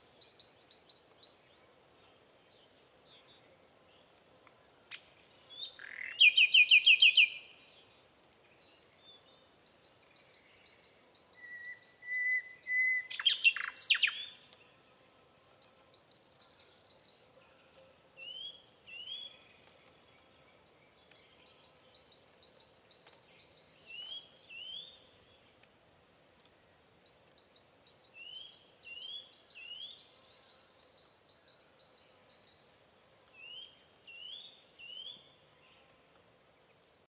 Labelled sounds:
Common Nightingale (Luscinia megarhynchos)
- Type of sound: song